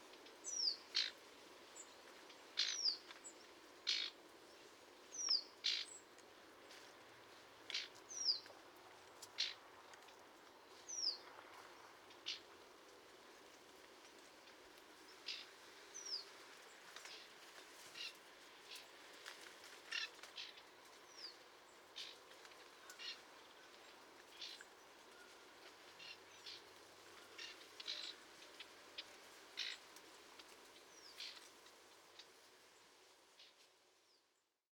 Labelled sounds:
Common Reed Bunting (Emberiza schoeniclus)
- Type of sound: alarm call